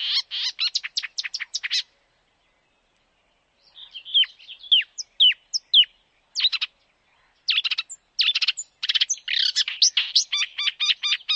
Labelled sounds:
Marsh Warbler (Acrocephalus palustris)